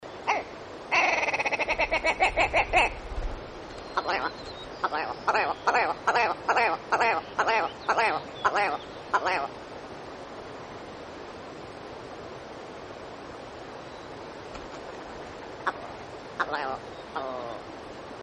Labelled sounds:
Willow Ptarmigan (Lagopus lagopus)
- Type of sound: song
- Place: Polychrome Mountain - Station 2, AK, United States
- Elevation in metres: 1072
- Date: 2012-06-19 06:57
- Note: In an open thicket of relatively tall (1.5 m) felt-leaf Salix and compact (0.3 m tall) Potentilla shrub. Ground cover was mainly sedges and grasses. Site was at the base of Polychrome Mountain and about 100 meters east of a tributary stream of the Toklat River (about 500-700 meters distant.)